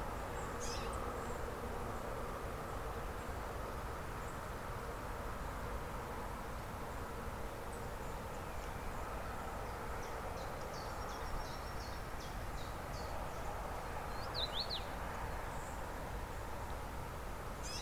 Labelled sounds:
Common Rosefinch (Carpodacus erythrinus)